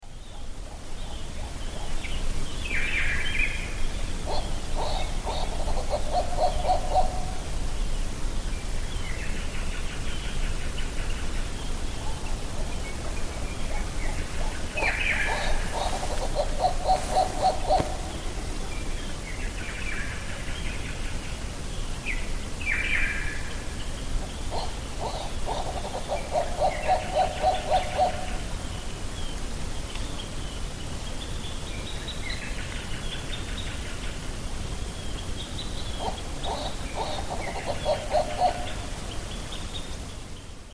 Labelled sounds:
White-cheeked Turaco (Menelikornis leucotis)
- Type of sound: call, song, song / calls
- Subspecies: leucotis
- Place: Ethiopia Menagesha National Forest, Ethiopia
- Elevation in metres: 2600
- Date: 2010-12-18 9:45